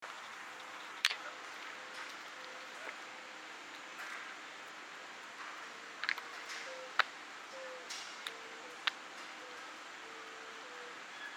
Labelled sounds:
West Peruvian Dove (Zenaida meloda)
- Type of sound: song
- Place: Naval Hospital, Callao, Peru
- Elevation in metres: 60
- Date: 2017-01-17 16:30